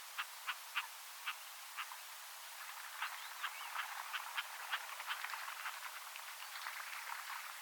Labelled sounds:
Sociable Lapwing (Vanellus gregarius)
- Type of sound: call
- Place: Saint-Martin-la-Garenne, Yvelines, Île-de-France, France
- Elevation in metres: 10
- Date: 2019-04-14 19:30